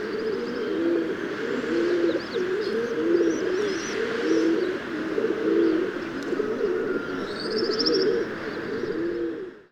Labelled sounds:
Rock Dove (Columba livia)
- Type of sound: song
- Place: Moraleja de Mata Cabras, Avila Province, Spain
- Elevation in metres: 800
- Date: 2013-03-30 06:03
- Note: Domestik form